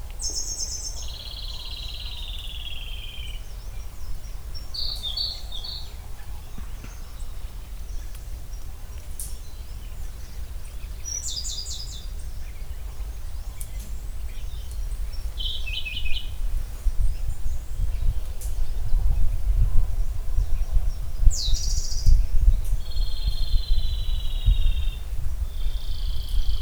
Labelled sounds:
Siberian Blue Robin (Larvivora cyane)
- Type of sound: song